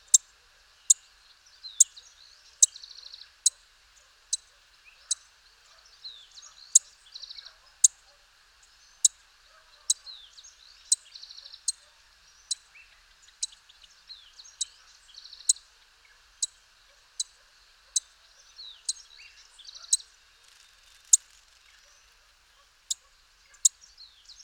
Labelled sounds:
Striped Sparrow (Oriturus superciliosus)
- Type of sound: alarm call